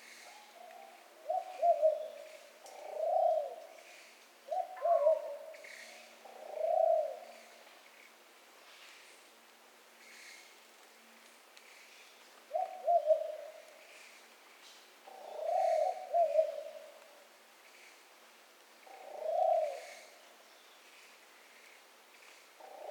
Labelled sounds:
Plumbeous Pigeon (Patagioenas plumbea)